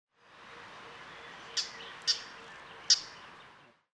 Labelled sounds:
Olive Sunbird (Cyanomitra olivacea)
- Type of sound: call
- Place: Mutanda Nature Lodge, North-Western province, Zambia
- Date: 2019-09-16 07:00